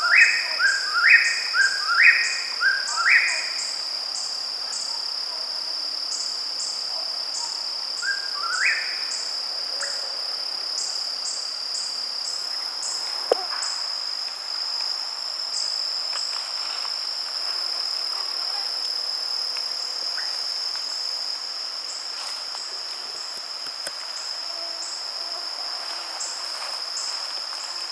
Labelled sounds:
Eastern Whip-poor-will (Antrostomus vociferus)